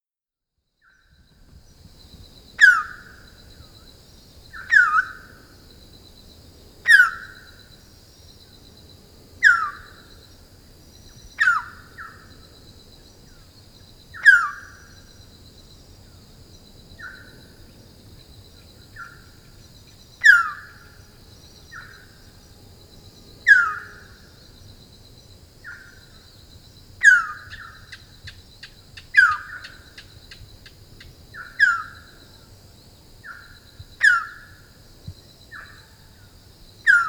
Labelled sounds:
Little Friarbird (Philemon citreogularis)
- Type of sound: call
- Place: Garners Beach, Cassowary Coast Regional, Queensland, Australia
- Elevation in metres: 0
- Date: 2018-08-21 18:00
- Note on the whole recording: Unfiltered natural calls at dusk